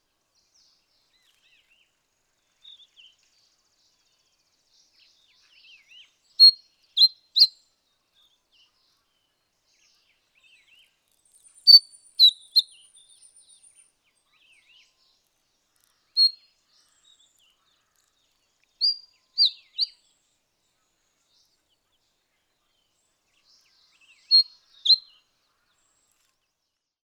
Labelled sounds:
Rufous-gorgeted Flycatcher (Ficedula strophiata)
- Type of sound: song